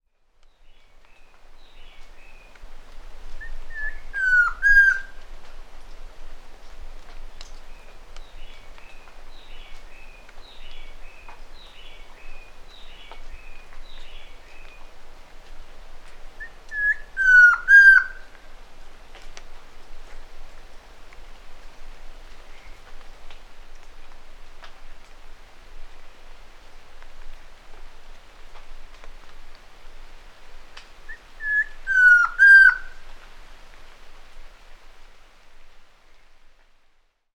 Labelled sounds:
Chestnut-crowned Antpitta (Grallaria ruficapilla)
- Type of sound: song
- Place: Alto de Ventanas, Colombia
- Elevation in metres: 2600